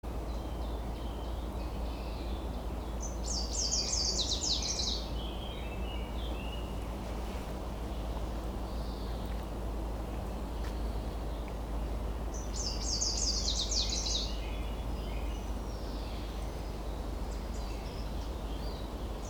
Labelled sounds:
Greenish Warbler (Phylloscopus trochiloides)
- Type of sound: song
- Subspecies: viridanus
- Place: Cheboksary, gorod Cheboksary, Республика Чувашская - Чувашия, Russian Federation
- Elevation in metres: 190
- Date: 2018-06-02 07:30